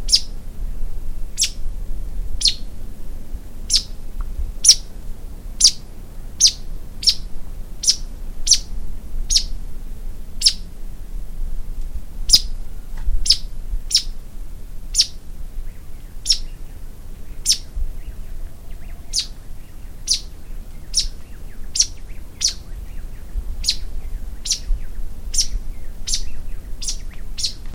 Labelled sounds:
Rufous Wren (Cinnycerthia unirufa)
- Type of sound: call